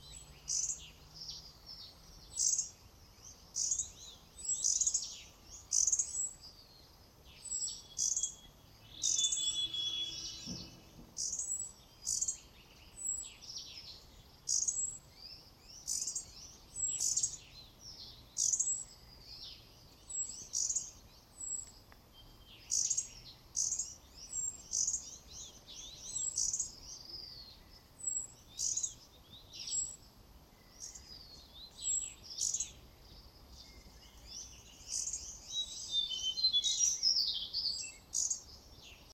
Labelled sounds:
Chestnut-crowned Warbler (Phylloscopus castaniceps)
- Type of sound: call